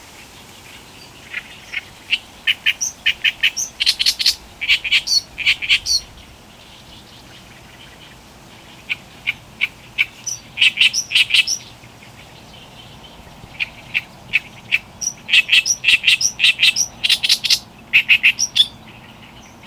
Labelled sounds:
Oriental Reed Warbler (Acrocephalus orientalis)
- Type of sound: song
- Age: adult
- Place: 北京园博园功能湿地, Beijing, China
- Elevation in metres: 60
- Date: 2022-06-12 06:19